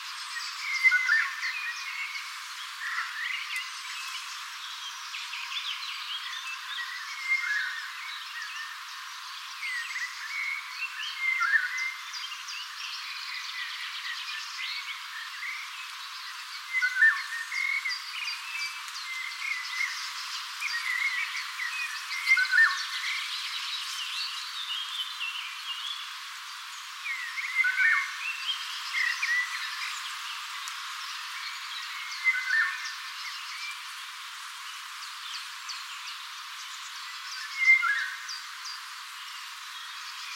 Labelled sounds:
Eurasian Golden Oriole (Oriolus oriolus)
- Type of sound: song
- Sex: male
- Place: Culemborg, Culemborg, Gelderland, Netherlands
- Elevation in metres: 10
- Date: 2020-05-29 11:19